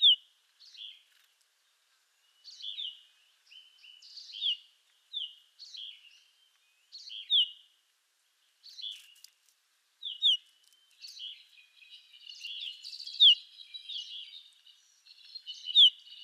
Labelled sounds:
Olive Warbler (Peucedramus taeniatus)